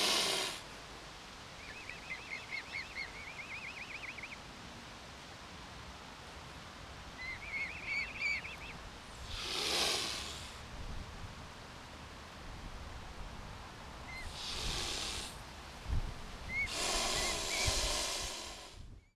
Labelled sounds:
Mute Swan (Cygnus olor)